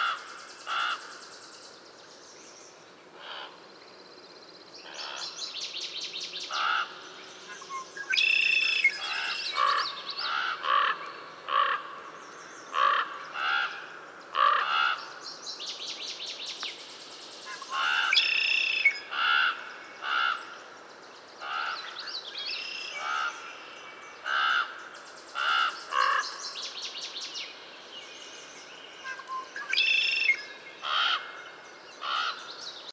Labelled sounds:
Northern Raven (Corvus corax)
- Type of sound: call